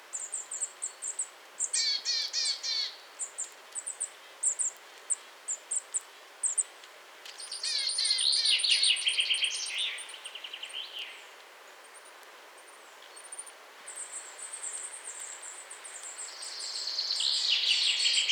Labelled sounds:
Willow Tit (Poecile montanus)
- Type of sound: alarm call, call
- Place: Prémanon, Jura, Bourgogne Franche-Comté, France
- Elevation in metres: 1200
- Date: 2018-06-27 06:30